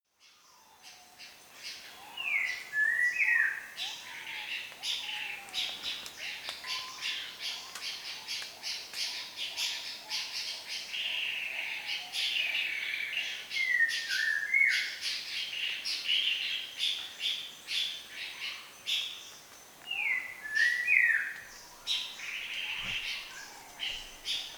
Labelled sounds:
Abbott's Babbler (Malacocincla abbotti)
- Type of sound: alarm call, call, song
- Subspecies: abbotti
- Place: Khlong Yee Substation, Khlong Saeng Wildlife Sanctuary, Suratthani Province, Thailand
- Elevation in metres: 100
- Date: 2016-02-11 06:55